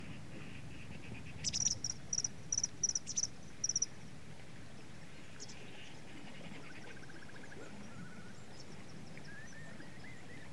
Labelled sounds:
Common Kingfisher (Alcedo atthis)
- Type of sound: call, agitation/agression calls
- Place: Barleycove, County Cork, Ireland
- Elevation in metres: 0
- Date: 2022-08-11 07:00